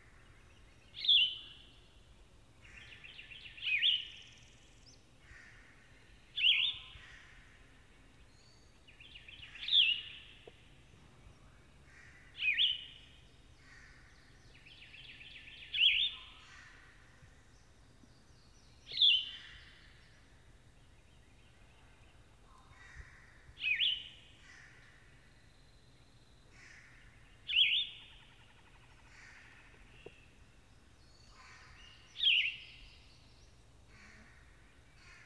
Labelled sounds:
Yellow-throated Vireo (Vireo flavifrons)
- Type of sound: song